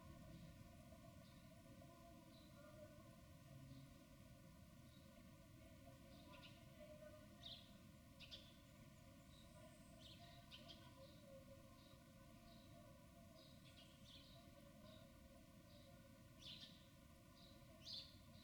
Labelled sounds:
House Sparrow (Passer domesticus)